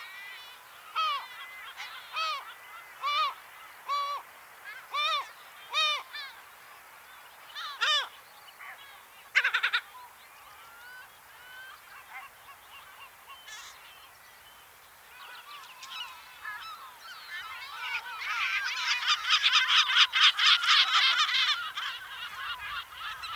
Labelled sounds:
Lesser Black-backed Gull (Larus fuscus)